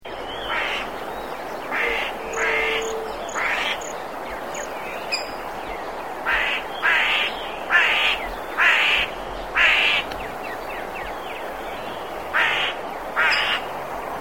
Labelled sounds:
Solitary Cacique (Cacicus solitarius)
- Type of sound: call
- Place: Ibasiriri, Izozog, Santa Cruz, Bolivia
- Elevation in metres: 400
- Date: 1995-02-20 6:15
- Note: Between the village and the river. Green (in March, the rainy season), but with sandy soil